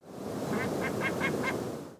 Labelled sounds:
Common Shelduck (Tadorna tadorna)
- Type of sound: nocturnal flight call
- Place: Göksu deltası, Silifke, Mersin, Turkey
- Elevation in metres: 0
- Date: 2020-12-21 20:00
- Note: High-pass filtered (500Hz, 12dB). d100 + em272 clippy stereo